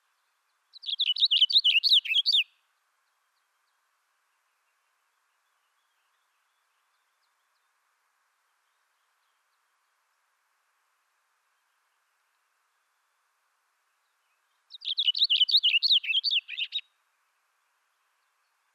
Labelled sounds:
Cassin's Finch (Haemorhous cassinii)
- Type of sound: song